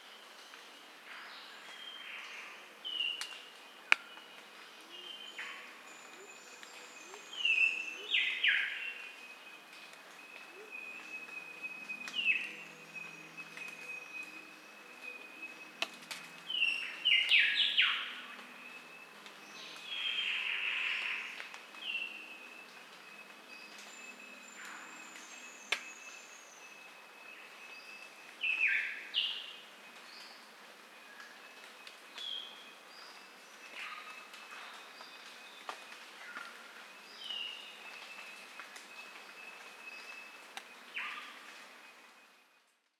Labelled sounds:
Bower's Shrikethrush (Colluricincla boweri)